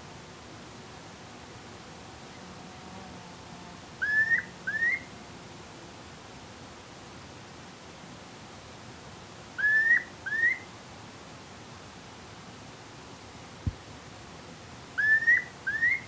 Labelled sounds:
Santa Marta Antpitta (Grallaria bangsi)
- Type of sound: song